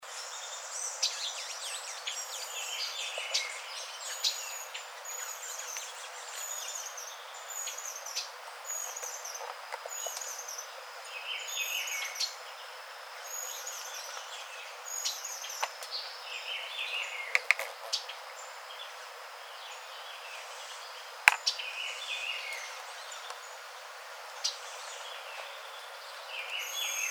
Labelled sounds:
White-whiskered Puffbird (Malacoptila panamensis)
- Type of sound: song
- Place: El Caucho Biological Station, Tumbes, Peru
- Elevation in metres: 350
- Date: 2009-06-12 12:00
- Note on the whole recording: Agitated vocalization followed by more typical song in response to playback from a bird (same as in XC97095) perched in understory of semi-deciduous woodland on slope above quebrada